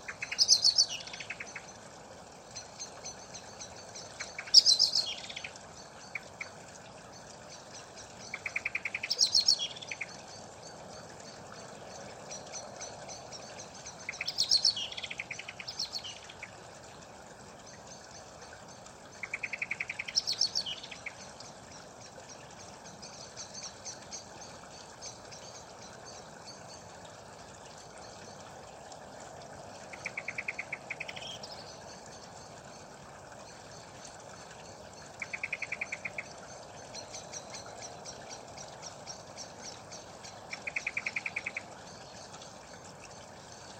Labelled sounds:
Common Blackbird (Turdus merula)
- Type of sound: alarm call